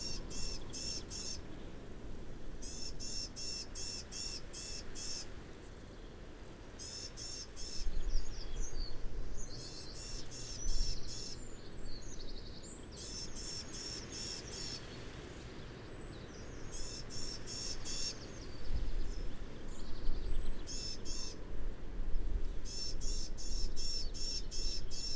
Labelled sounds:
Eurasian Blue Tit (Cyanistes caeruleus)
- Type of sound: call
- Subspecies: obscurus
- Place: Ryedale District, (near Helperthorpe), North Yorkshire, England, United Kingdom
- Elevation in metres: 80
- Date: 2022-04-24 05:42